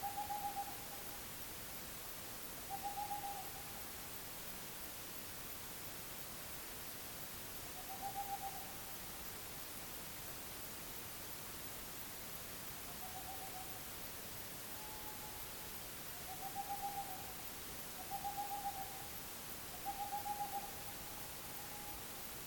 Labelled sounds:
Boreal Owl (Aegolius funereus)